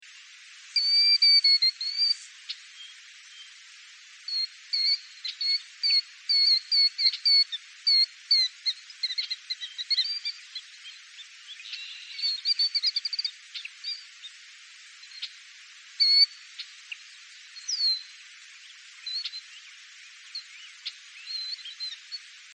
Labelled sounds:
Killdeer (Charadrius vociferus)
- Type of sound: call
- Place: Inyokern, Tulare County, California, United States
- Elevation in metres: 1800
- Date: 2016-06-03 07:43
- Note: These calls were made during a wing-dance display